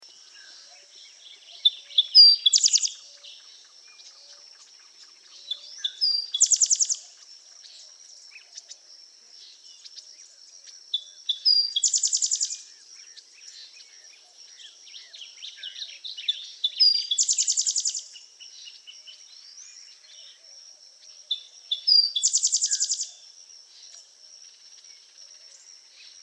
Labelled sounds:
Rufous-winged Sparrow (Peucaea carpalis)
- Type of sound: song
- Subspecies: carpalis
- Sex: male
- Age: adult
- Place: San Bernardino National Wildlife Refuge, Cochise County, Arizona, United States
- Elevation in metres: 1100
- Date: 2020-07-22 07:07
- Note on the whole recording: from interior perches in 3-4 m mesquites, moving and going quiet for a while, interval shortened at 0:52 by 1:28; distant construction noise from The Wall